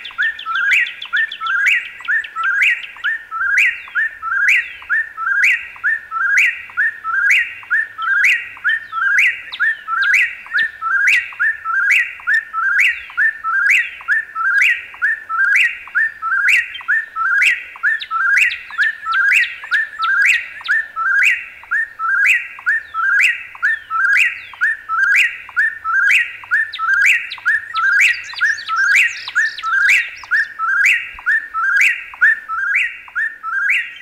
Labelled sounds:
Eastern Whip-poor-will (Antrostomus vociferus)
- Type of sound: song